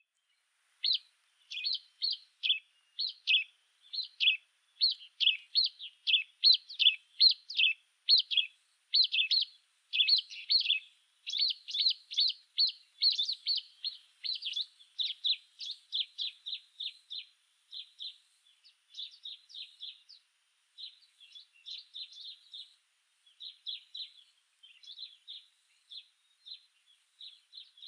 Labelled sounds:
Hill Prinia (Prinia superciliaris)
- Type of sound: call, song
- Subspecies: superciliaris
- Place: Muang Nan Highlands (Buffalo farm area), Luang Prabang, Laos
- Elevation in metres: 1700
- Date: 2023-04-16 09:00
- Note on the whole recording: Several birds calling/singing